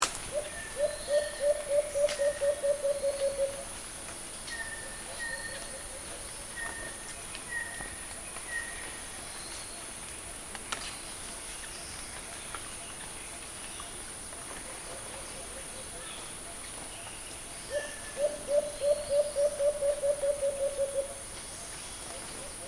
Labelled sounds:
White-eared Brown Dove (Phapitreron leucotis)
- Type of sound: song
- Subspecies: brevirostris
- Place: Mindanao; Zamboanga, Pasonanca Watershed Reserve, Cabonegro, Philippines
- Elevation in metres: 650
- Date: 2009-12-09